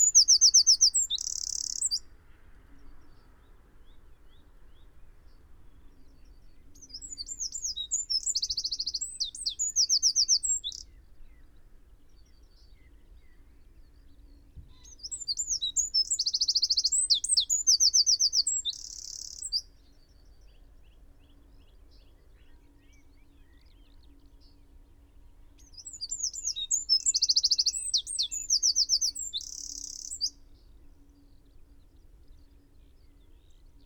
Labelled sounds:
Eurasian Wren (Troglodytes troglodytes)
- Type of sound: song